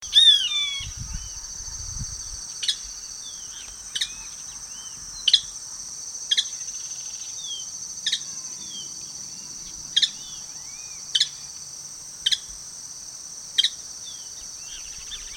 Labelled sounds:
Blackish Rail (Pardirallus nigricans)
- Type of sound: song
- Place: Lajeado, Lajeado, Rio Grande do Sul, Rio Grande do Sul, Brazil
- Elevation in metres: 30
- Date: 2014-07-13 17:00